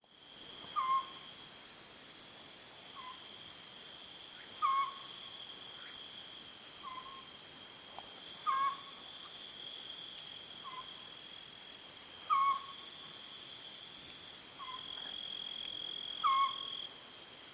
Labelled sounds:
Cyprus Scops Owl (Otus cyprius)
- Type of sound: song
- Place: Sotira, Akrotiri and Dhekelia, Cyprus
- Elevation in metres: 30
- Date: 2018-07-20 04:00